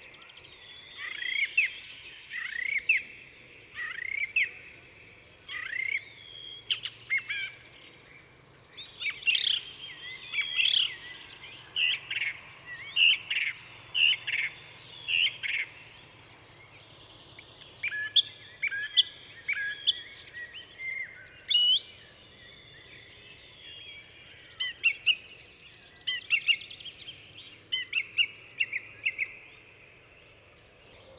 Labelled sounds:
Song Thrush (Turdus philomelos)
- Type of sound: song